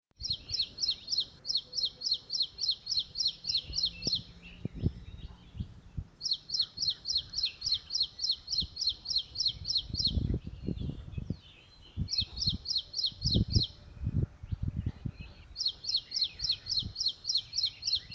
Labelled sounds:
Ashy Prinia (Prinia socialis)
- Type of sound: call
- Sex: male
- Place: Bardez (near Tivim), North Goa, Goa, India
- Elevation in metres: 10
- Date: 2016-06-19 10:15